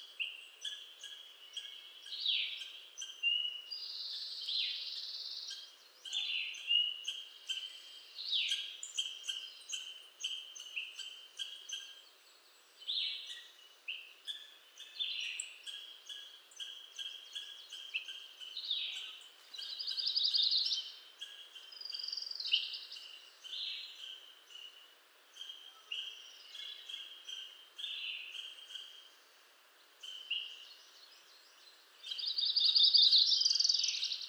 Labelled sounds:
Audubon's Warbler (Setophaga auduboni)
- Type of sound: song